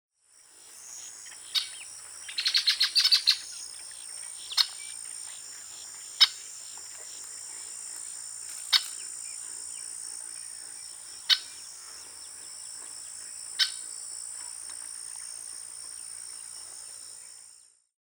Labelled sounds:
Red-winged Blackbird (Agelaius phoeniceus)
- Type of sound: call
- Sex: female, male
- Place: Orlando Wetlands, Christmas, Orange County, Florida, United States
- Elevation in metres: 0
- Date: 2014-04-27 08:56
- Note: male calls with one female chatter